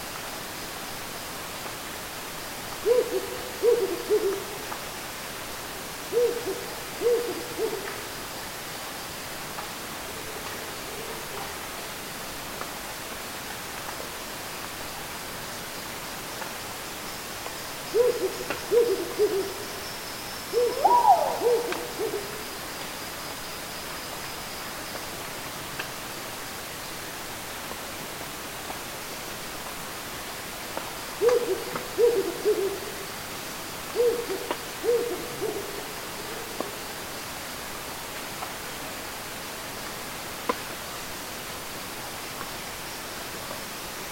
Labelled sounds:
African Wood Owl (Strix woodfordii)
- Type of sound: call